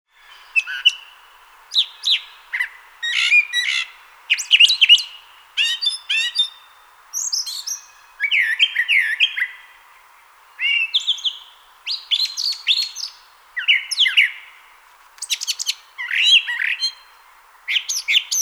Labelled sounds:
Brown Thrasher (Toxostoma rufum)
- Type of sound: song
- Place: Huntingdon Valley, PA, United States
- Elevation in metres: 50
- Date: 2013-04-17 13:57